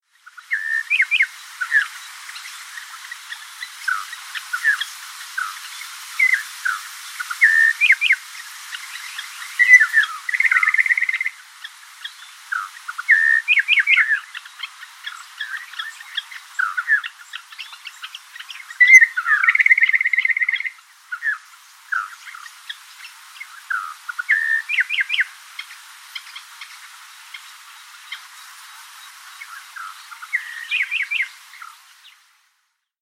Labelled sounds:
Lesser Swamp Warbler (Acrocephalus gracilirostris)
- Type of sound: song
- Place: Ngciyo Pans, Eastern Cape, South Africa
- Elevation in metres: 10
- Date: 2016-10-17 09:43